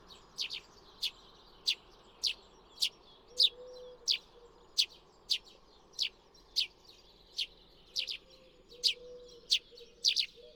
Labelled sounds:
Eurasian Tree Sparrow (Passer montanus)
- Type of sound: call
- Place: Ryedale District (near Helperthorpe), North Yorkshire, England, United Kingdom
- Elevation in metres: 80
- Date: 2017-04-15 05:39